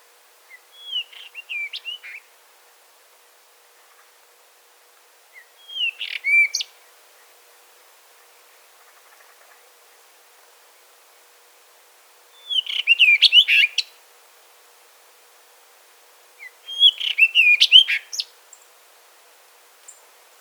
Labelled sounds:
Little Rock Thrush (Monticola rufocinereus)
- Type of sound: song